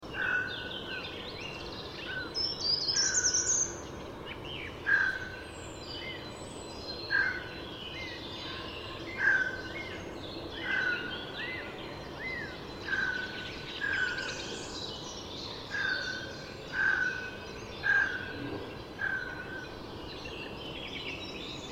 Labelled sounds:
Eurasian Jay (Garrulus glandarius)
- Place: Le Montellier, Ain, Auvergne-Rhône-Alpes, France
- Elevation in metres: 280
- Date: 2021-03-31 09:00
- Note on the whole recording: En bord d'étang, zone boisée